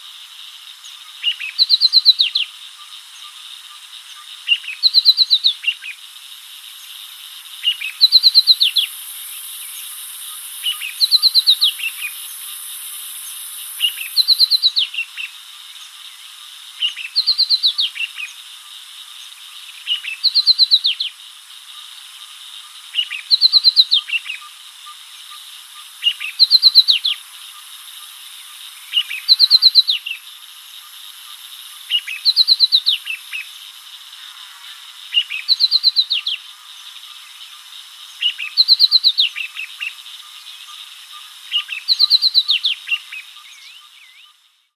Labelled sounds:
White-browed Scrub Robin (Cercotrichas leucophrys)
- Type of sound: song